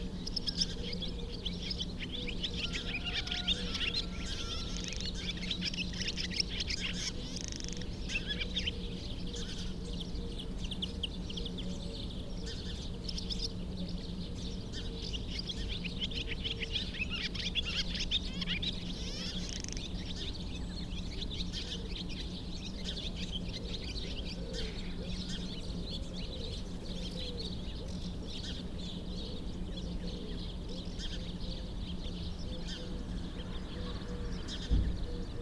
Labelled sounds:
Barn Swallow (Hirundo rustica)